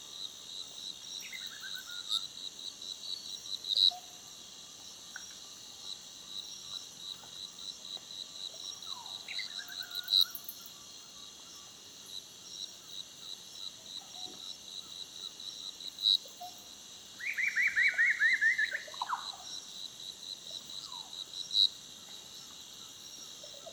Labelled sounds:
Amazonian Barred Woodcreeper (Dendrocolaptes certhia)
- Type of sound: dawn song
- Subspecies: radiolatus
- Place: San Jose de Payamino (near San José de Payamino), Cantón de Loreto, Orellana, Ecuador
- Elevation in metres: 320
- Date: 2023-08-29 06:00
- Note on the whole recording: 2 birds, neither seen well; large woodcreepers that seemed to have been interacting (pair? terr. dispute?); at one point one bird chased the other; at ca. 45sec, a segment of ca. 1 minute cut; taller trees next to cacao and coffee; dense understory